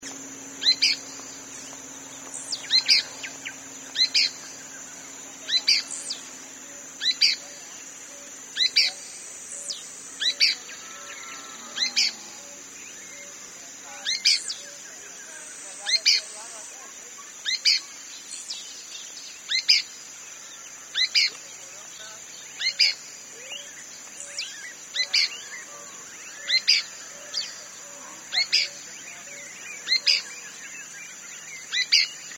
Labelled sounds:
Pale-breasted Spinetail (Synallaxis albescens)
- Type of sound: song
- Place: Careiro da Várzea, AM. Road from ferry, Brazil
- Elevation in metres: 20
- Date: 1998-12-23 06:40